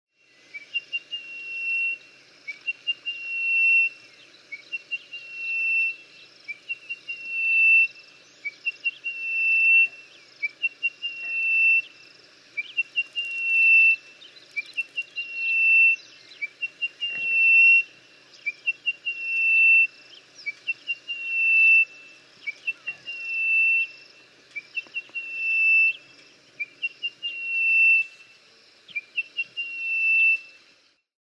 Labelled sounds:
Orange-breasted Bushshrike (Chlorophoneus sulfureopectus)
- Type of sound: song
- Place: Letaba area, Kruger National Park, Limpopo, South Africa
- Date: 2013-02-10 17:00